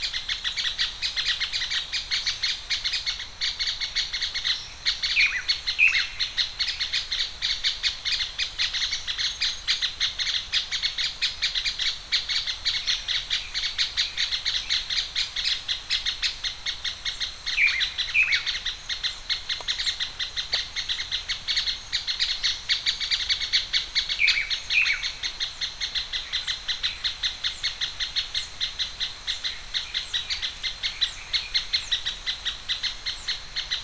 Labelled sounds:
Striated Softtail (Thripophaga macroura)
- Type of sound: duet